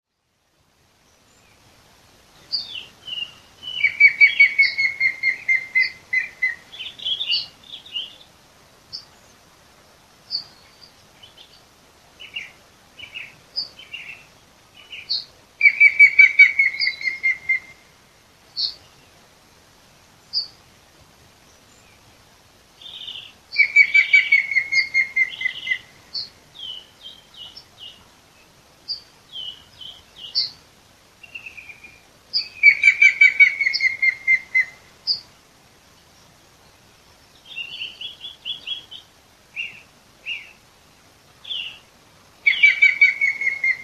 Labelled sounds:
Grey-headed Woodpecker (Picus canus)
- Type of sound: song
- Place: Galata, Dyulevo, Pazardzhik Province, Bulgaria
- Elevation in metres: 500
- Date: 2016-03-05 17:44